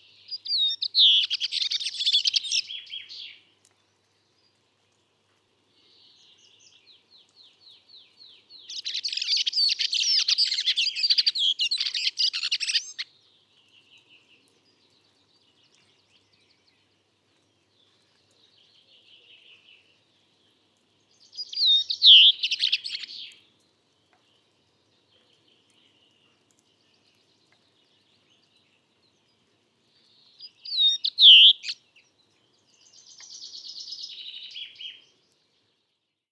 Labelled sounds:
Redwing (Turdus iliacus)
- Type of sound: song